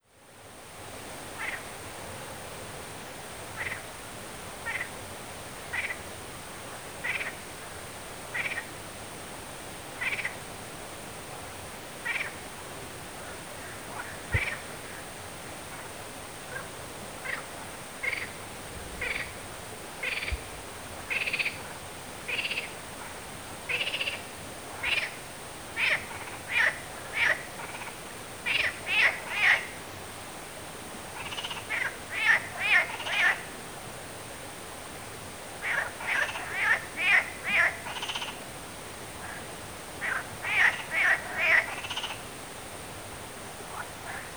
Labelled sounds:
Levante water frog (Pelophylax bedriagae)
- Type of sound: advertisement call, territorial call
- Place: Kazdağ National Park, Turkey
- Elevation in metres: 650
- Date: 2008-06-21 19:00